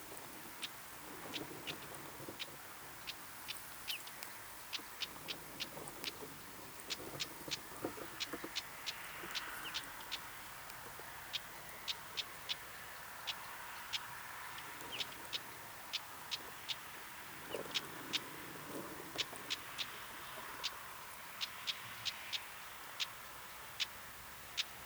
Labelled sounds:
Booted Warbler (Iduna caligata)